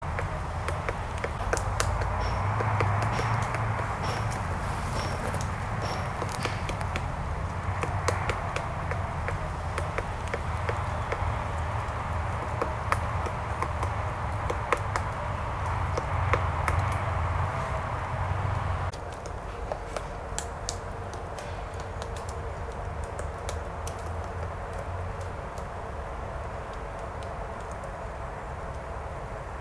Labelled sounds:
White-backed Woodpecker (Dendrocopos leucotos)
- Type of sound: hews oak tree
- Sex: male
- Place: Cheboksary, gorod Cheboksary, Республика Чувашская - Чувашия, Russian Federation
- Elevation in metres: 190
- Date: 2013-10-22 13:30